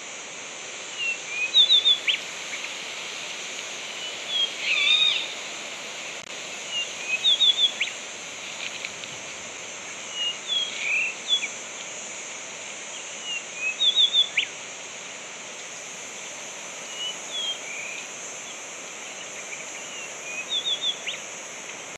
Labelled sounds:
Brown Scrub Robin (Cercotrichas signata)
- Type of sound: song